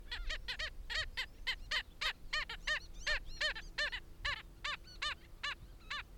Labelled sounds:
Black Skimmer (Rynchops niger)
- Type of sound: alarm call
- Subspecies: intercedens
- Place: Bancos del caraballo, Argentina
- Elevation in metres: 0
- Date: 2020-12-27 07:00